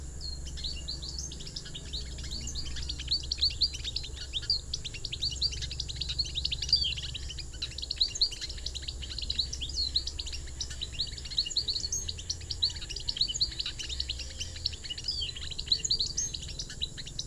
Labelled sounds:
Scrub Euphonia (Euphonia affinis)
- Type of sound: call, song
- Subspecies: affinis
- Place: Salto de Agua, Pijijiapan, Chiapas, Mexico
- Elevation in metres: 10
- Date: 2018-09-05 13:00